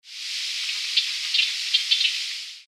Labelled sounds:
Ticking Doradito (Pseudocolopteryx citreola)